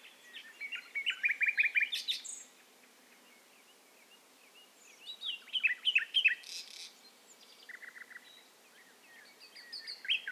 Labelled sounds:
Common Nightingale (Luscinia megarhynchos)
- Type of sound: song